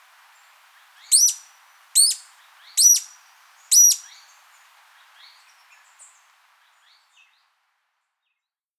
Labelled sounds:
Rufous-breasted Flycatcher (Leptopogon rufipectus)
- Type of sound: call
- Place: Cabanas San Isidro, Cosanga Valley, Ecuador
- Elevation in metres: 2000
- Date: 2017-09-15 16:00